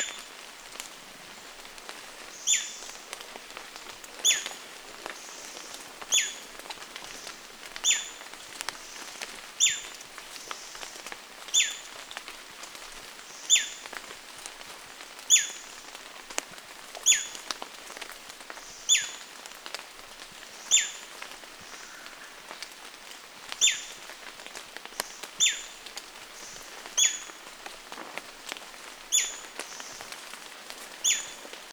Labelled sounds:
Russet-winged Spadebill (Platyrinchus leucoryphus)
- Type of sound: chamado